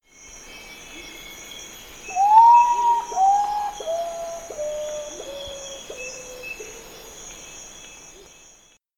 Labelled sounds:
Common Potoo (Nyctibius griseus)
- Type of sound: song
- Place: BDFFP, Amazonas state, Brazil
- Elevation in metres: 110